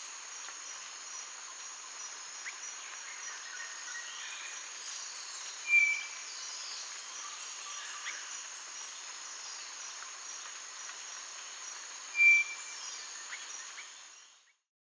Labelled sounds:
Maroon-breasted Philentoma (Philentoma velata)